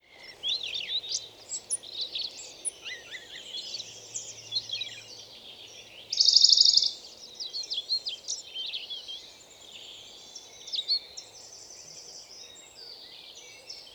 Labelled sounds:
European Pied Flycatcher (Ficedula hypoleuca)
- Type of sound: subsong
- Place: Causses du Quercy Natural Regional Park (near Caniac-du-Causse), Lot, Occitanie, France
- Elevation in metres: 400
- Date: 2021-04-18 09:55
- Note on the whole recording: High-pass filtered (750Hz, 6dB). fr2-le + pro mini parabolic